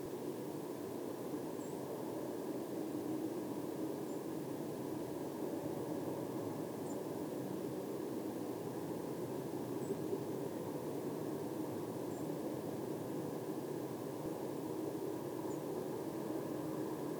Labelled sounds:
White-throated Sparrow (Zonotrichia albicollis)
- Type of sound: flight call
- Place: Cuyahoga Falls, Summit County, Ohio, United States
- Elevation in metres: 320
- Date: 2019-05-15 01:30
- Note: Nocturnal flight calls of both White-throated Sparrow and Savannah Sparrow